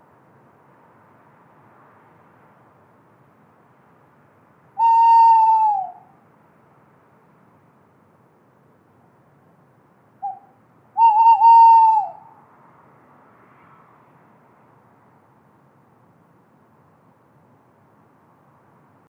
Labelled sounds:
Tawny Owl (Strix aluco)